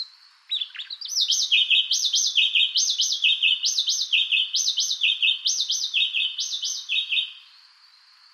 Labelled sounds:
Bay Wren (Cantorchilus nigricapillus)
- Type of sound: song
- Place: El Oro: upper Buenaventura reserve, Ecuador
- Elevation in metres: 900
- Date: 2015-07-07 08:00